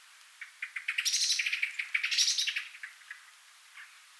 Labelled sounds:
Common Blackbird (Turdus merula)
- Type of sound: alarm call, flight call
- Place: Underhill Farm, Peak National Park, Staffordshire, England, United Kingdom
- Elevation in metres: 340
- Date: 2017-11-17 08:00